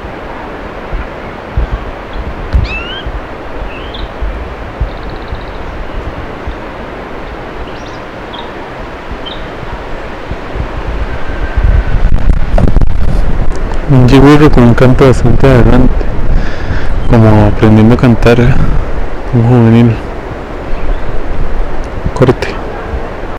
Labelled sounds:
Clay-colored Thrush (Turdus grayi)
- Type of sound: call